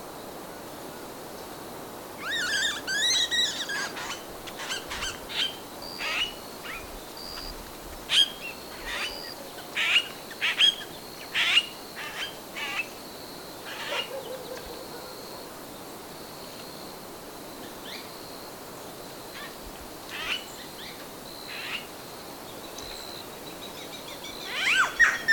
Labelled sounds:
Northern Mountain Cacique (Cacicus leucoramphus)
- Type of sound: call